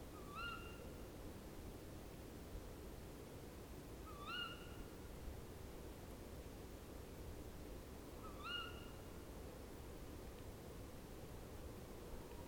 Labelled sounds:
Tawny Owl (Strix aluco)